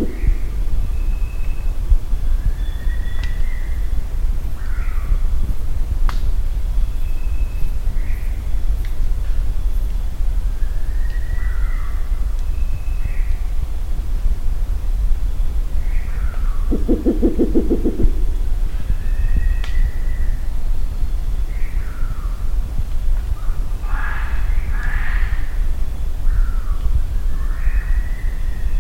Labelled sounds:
Spectacled Owl (Pulsatrix perspicillata)
- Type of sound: song